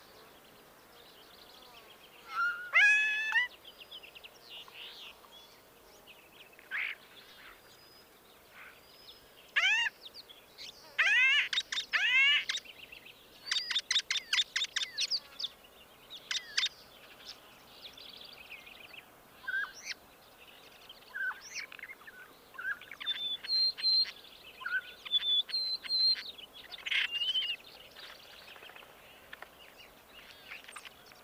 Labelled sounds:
Common Starling (Sturnus vulgaris)
- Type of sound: song